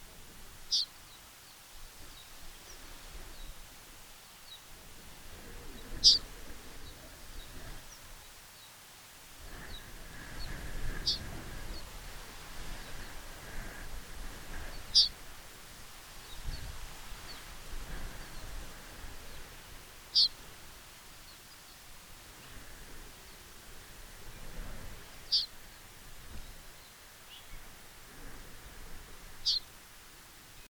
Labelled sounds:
Montane Widowbird (Euplectes psammacromius)
- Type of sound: call